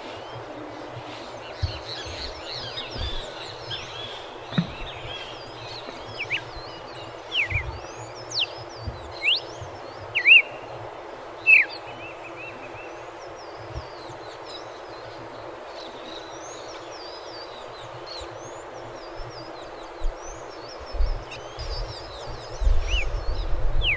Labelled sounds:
Red-crested Cardinal (Paroaria coronata)
- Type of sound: song